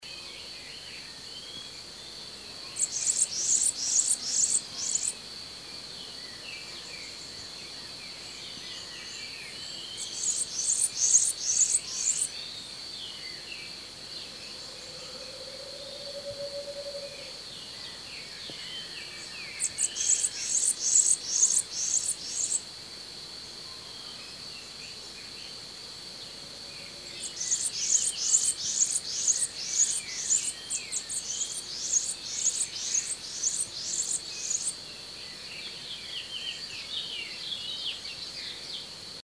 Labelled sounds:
Bananaquit (Coereba flaveola)
- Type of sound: song
- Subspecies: magnirostris
- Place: Zamora-Chinchipe: E Chito Juntas, Ecuador
- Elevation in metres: 1190
- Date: 2004-02-14 06:54